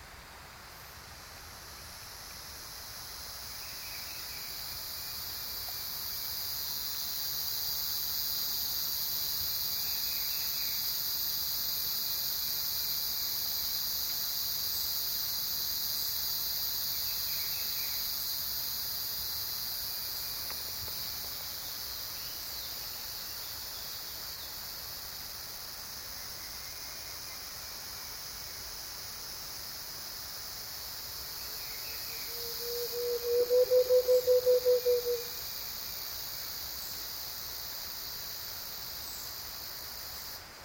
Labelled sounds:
Variegated Antpitta (Grallaria varia)
- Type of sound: song